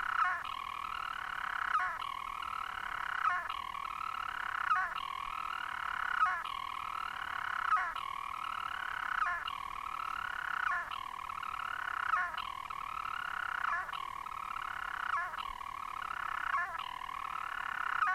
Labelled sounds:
European Storm Petrel (Hydrobates pelagicus)
- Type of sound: song